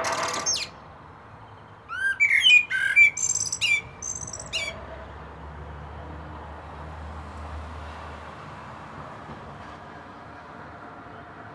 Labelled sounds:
Common Blackbird (Turdus merula)
- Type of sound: song